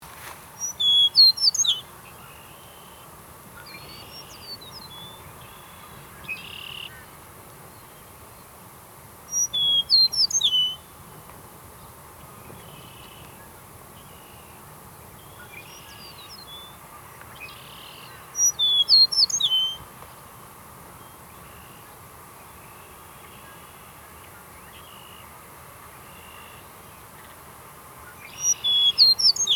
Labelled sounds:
Eastern Meadowlark (Sturnella magna)
- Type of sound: song
- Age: adult
- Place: Burlington, Des Moines County, Iowa, United States
- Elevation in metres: 220
- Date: 2022-03-15 10:00
- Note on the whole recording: About 15m away on wire near ag fields and grassy pasture